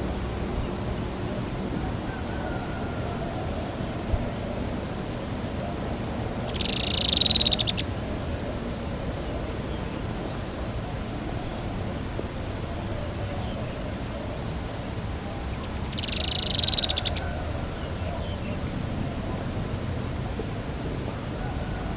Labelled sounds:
Rusty-vented Canastero (Asthenes dorbignyi)